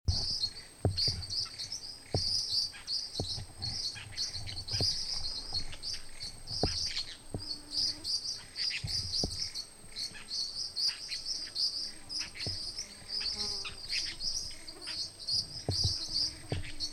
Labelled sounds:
Dusky-billed Parrotlet (Forpus modestus)
- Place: PNN Chiribiquete, cunaré- Amú, Colombia
- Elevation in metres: 350
- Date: 2001-01-02